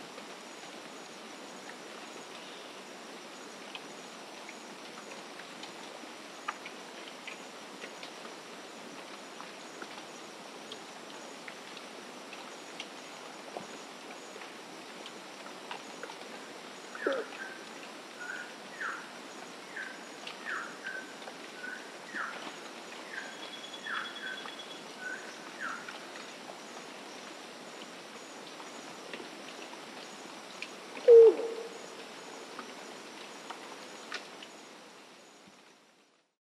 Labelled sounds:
Papuan Eagle (Harpyopsis novaeguineae)